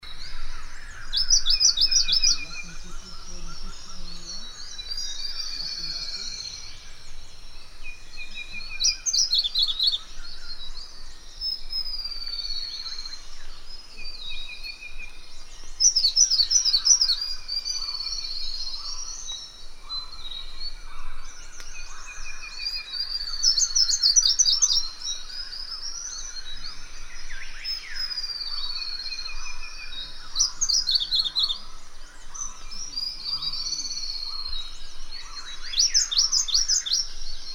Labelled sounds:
Grey-cheeked Warbler (Phylloscopus poliogenys)
- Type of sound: song
- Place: Eaglenest Wildlife Sanctuary, Arunachal Pradesh, India
- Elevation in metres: 1300
- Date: 2011-04-19 07:00